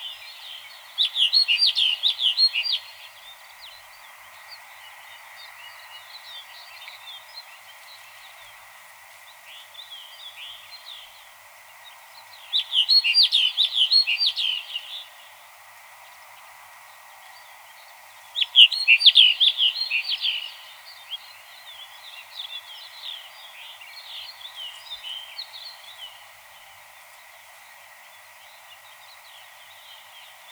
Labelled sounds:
Snow Bunting (Plectrophenax nivalis)
- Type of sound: song